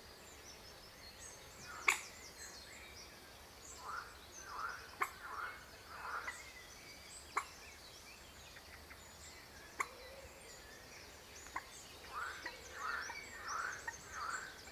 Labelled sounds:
Common Moorhen (Gallinula chloropus)
- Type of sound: call